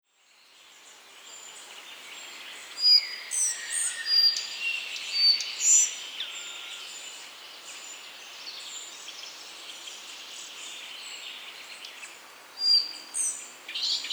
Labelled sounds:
Collared Flycatcher (Ficedula albicollis)
- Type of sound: song
- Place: Naturpark Stromberg-Heuchelberg, Baden-Württemberg, Germany
- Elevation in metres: 380
- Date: 2015-06-04
- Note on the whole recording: Two strophes contain imitations of Blackbird (Turdus merula) call (0:12 and 1:43). Early evening in deciduous forest